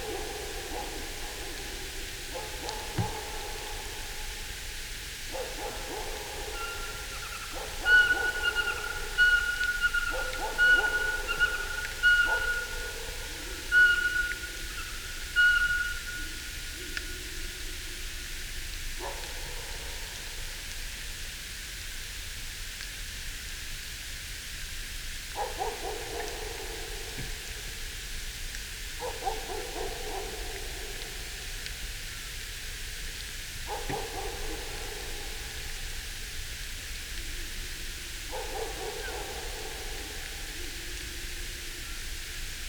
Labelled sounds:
Eurasian Pygmy Owl (Glaucidium passerinum)
- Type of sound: song